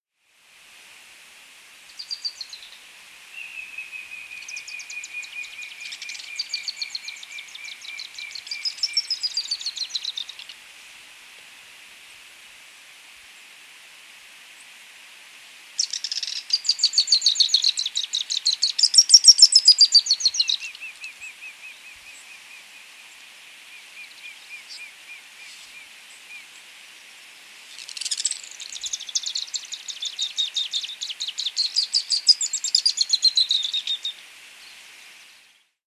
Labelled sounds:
Marcapata Spinetail (Cranioleuca marcapatae)
- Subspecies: marcapatae